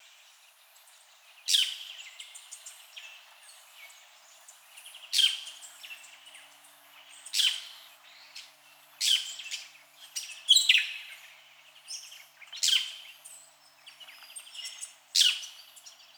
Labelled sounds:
Crescent Honeyeater (Phylidonyris pyrrhopterus)
- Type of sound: song
- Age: adult
- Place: Yattalunga, City of Playford, South Australia, Australia
- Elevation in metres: 280
- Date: 2023-02-05 10:15
- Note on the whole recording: Post Edits: High pass filter 250Hrzt 12db Normalization -3db Birds although highly vocal were difficult to observe as they remained in the upper canopy. Brief but clear sightings were made throughout the morning. An Australian Owlet-nightjar can be heard in the background where it commences its call at 00:37